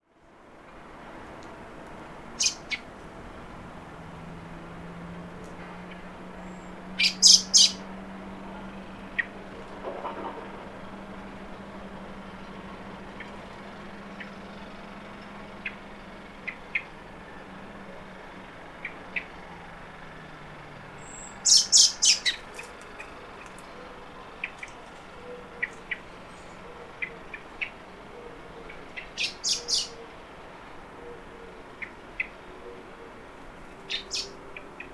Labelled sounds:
Common Blackbird (Turdus merula)
- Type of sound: aberrant, call
- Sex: male
- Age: adult
- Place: Arrondissement de Poitiers (near Poitiers), Vienne, Nouvelle-Aquitaine, France
- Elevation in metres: 110
- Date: 2023-08-04 16:00